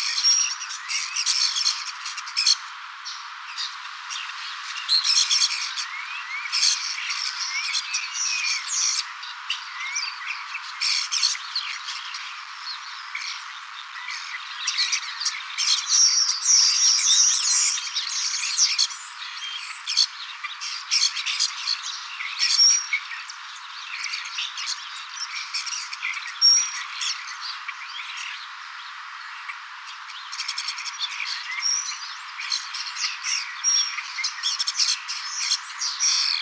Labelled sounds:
Common Starling (Sturnus vulgaris)
- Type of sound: call